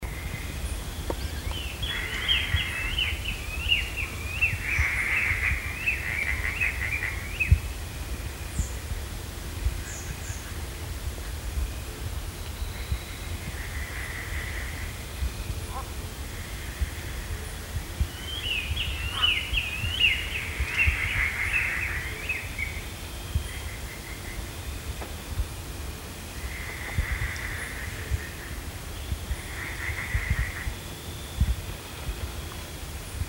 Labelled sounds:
Strong-billed Woodcreeper (Xiphocolaptes promeropirhynchus)
- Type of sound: song
- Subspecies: sanctaemartae
- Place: Magdalena: San Lorenzo ridge, Sierra Nevada de Santa Marta, Colombia
- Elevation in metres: 2150
- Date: 2007-02-14 17:50
- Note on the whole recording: Humid forest. Krabbe (2008) cut 3. Tape reference: A 52-60